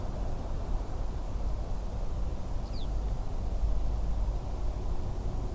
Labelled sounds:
Eurasian Skylark (Alauda arvensis)
- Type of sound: nocturnal flight call
- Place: Kortrijk, West-Vlaanderen, Vlaanderen, Belgium
- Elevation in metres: 20
- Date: 2022-10-20 02:00